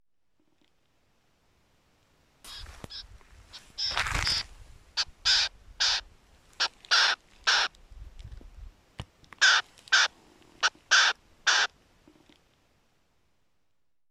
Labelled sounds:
Elliot's Storm Petrel (Oceanites gracilis)
- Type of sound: song
- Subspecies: gracilis
- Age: adult
- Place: Pampa Hermosa, Tarapacá, Chile
- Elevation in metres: 900
- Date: 2020-01-06 23:30
- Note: An incubating adult called from inside a burrow in a saltpeter crevice, after a chick call, obtained a while before (XC573889), was played